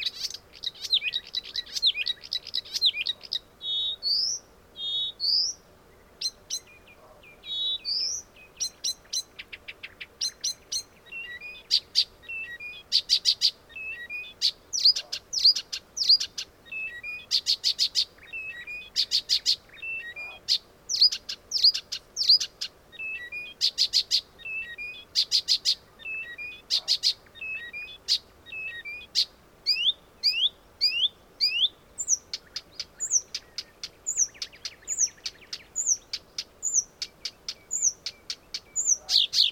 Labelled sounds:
Blyth's Reed Warbler (Acrocephalus dumetorum)
- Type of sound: song